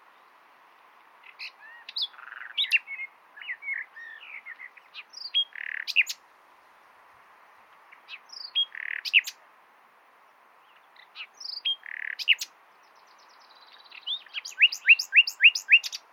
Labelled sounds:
Common Nightingale (Luscinia megarhynchos)
- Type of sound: song